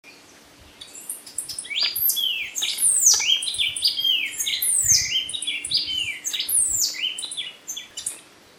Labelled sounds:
Grey-headed Tanager (Eucometis penicillata)
- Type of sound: song
- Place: Caldas Novas, Goiás, Trilha do paredão PESCAN, Brazil
- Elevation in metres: 750
- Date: 2017-10-28 06:17